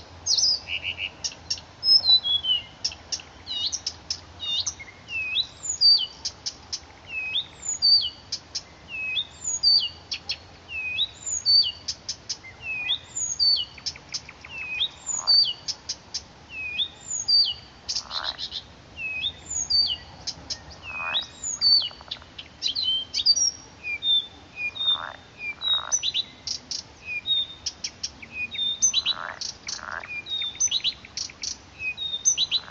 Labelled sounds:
Blyth's Reed Warbler (Acrocephalus dumetorum)
- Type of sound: song